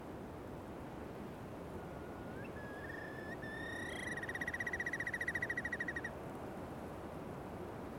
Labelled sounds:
Eurasian Whimbrel (Numenius phaeopus)
- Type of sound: song
- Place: Grenen, Skagen, Frederikshavn Municipality, North Denmark Region, Denmark
- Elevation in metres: 1
- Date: 2022-05-11 07:30